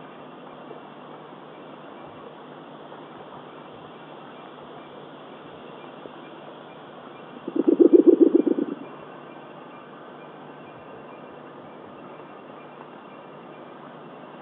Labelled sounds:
Tawny-browed Owl (Pulsatrix koeniswaldiana)
- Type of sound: song